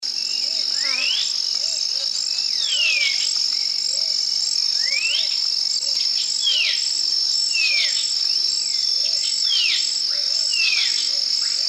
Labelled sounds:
Black-bellied Cuckooshrike (Edolisoma montanum)
- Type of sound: song
- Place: Tabubil, North Fly, Western Province, Papua New Guinea
- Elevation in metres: 500
- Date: 1990-07-07 07:00